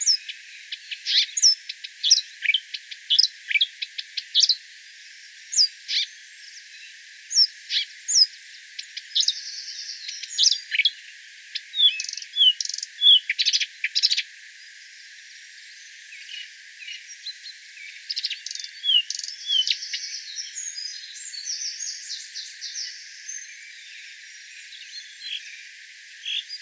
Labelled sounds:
Marsh Warbler (Acrocephalus palustris)